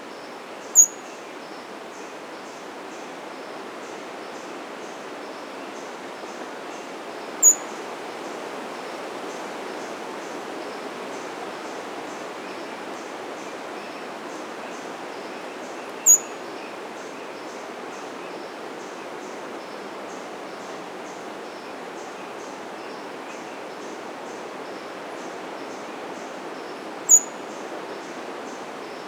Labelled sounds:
Yellowish Flycatcher (Empidonax flavescens)
- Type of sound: call